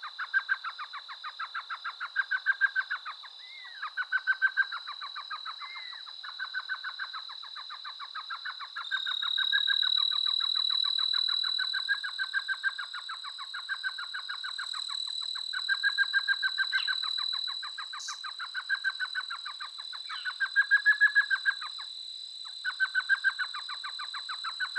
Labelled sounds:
Elf Owl (Micrathene whitneyi)